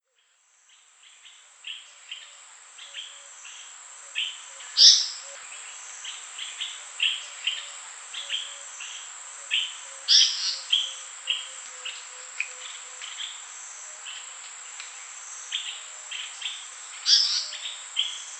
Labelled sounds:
African Paradise Flycatcher (Terpsiphone viridis)
- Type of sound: song
- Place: Kombo East, West Coast Region, Gambia
- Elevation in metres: 10
- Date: 2018-10-21 16:27